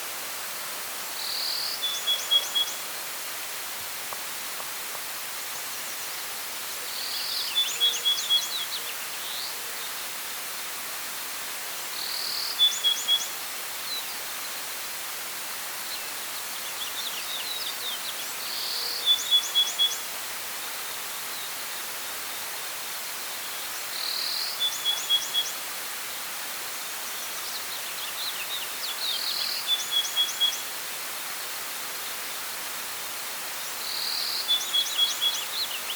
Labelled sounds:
Bewick's Wren (Thryomanes bewickii)
- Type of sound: song
- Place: Birchim Canyon, Inyo County, California, United States
- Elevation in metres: 1300
- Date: 2022-04-26 09:00